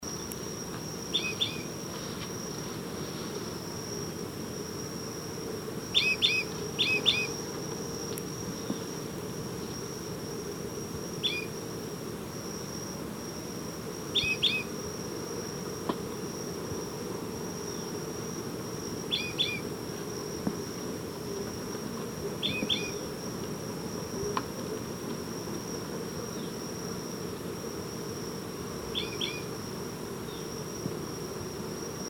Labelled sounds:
Orange-bellied Euphonia (Euphonia xanthogaster)
- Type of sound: call
- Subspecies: brevirostris
- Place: Zamora-Chinchipe: Chinapinza at 1700 m, Ecuador
- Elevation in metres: 1700
- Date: 1990-09-16